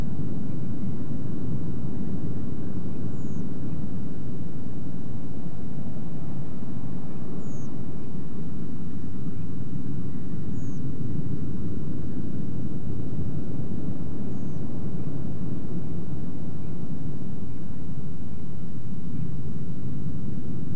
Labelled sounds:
Redwing (Turdus iliacus)
- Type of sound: nocturnal flight call
- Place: Tacumshane, Wexford, County Wexford, Ireland
- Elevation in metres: 0
- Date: 2022-03-23 00:00